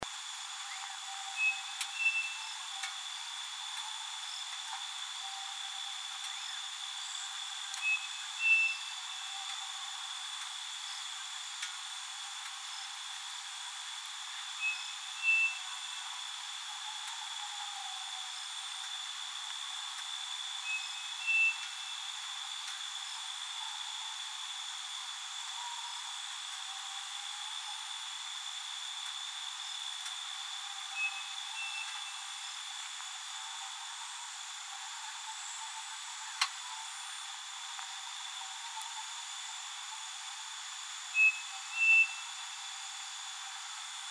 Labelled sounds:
Striped Cuckoo (Tapera naevia)
- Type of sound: song
- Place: Camarones, Colombia
- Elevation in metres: 0
- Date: 2016-08-08 00:30